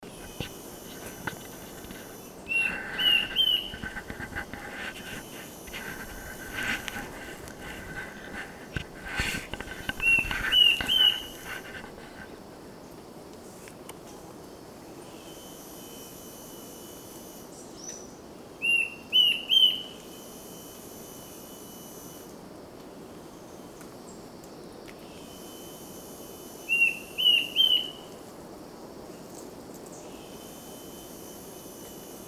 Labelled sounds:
Cundinamarca Antpitta (Grallaria kaestneri)
- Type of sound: song
- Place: El Calvario, Meta, Colombia
- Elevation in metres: 1985
- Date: 2017-10-01 11:49
- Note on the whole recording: Recording without modifications, habitat: Pristine forest, bird allways on the ground. Sex unknown